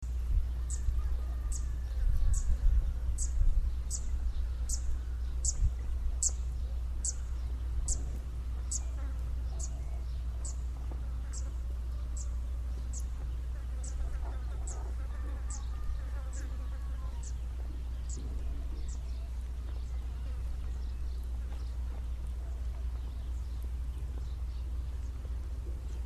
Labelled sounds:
Zitting Cisticola (Cisticola juncidis)
- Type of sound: song
- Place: Briteiros (Santo Estêvão), Guimarães, Braga, Portugal
- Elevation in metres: 130
- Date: 2017-07-16 12:57
- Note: Unprocessed sound